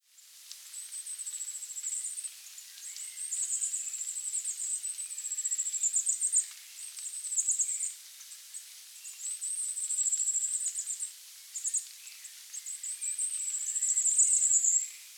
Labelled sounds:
Goldcrest (Regulus regulus)
- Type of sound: call
- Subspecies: teneriffae
- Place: Isla de la Gomera (near San Sebastián de La Gomera), Santa Cruz de Tenerife, Canarias, Spain
- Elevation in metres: 1200
- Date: 2015-02-26 18:00